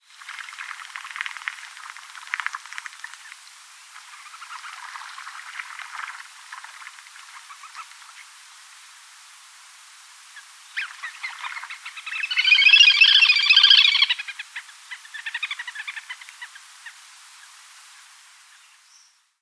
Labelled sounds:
Little Grebe (Tachybaptus ruficollis)
- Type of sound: call
- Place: Waters Meeting Nature Reserve, Bathurst, Eastern Cape, South Africa
- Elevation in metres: 10
- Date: 2017-06-24 10:04
- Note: Pair splashing and running on the suface of a quiet stream and then calling